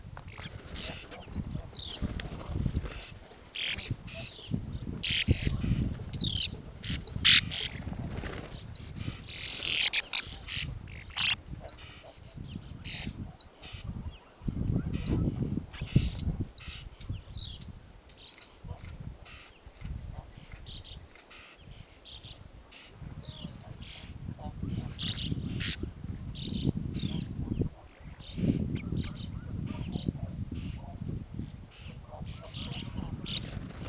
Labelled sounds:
Sand Martin (Riparia riparia)
- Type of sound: flight call